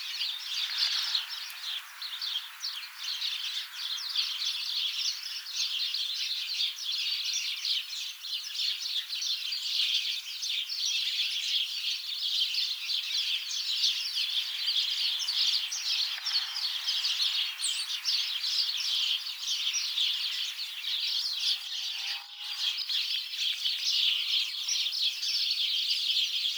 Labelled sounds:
House Sparrow (Passer domesticus)
- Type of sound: call